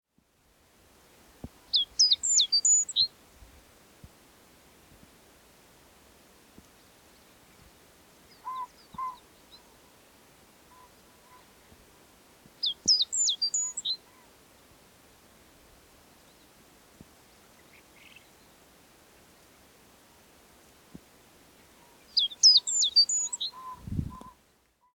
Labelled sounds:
Japanese Reed Bunting (Emberiza yessoensis)
- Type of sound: song
- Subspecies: continentalis
- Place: Muraviovka Park, Russian Federation
- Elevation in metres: 120
- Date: 2016-05-09 14:30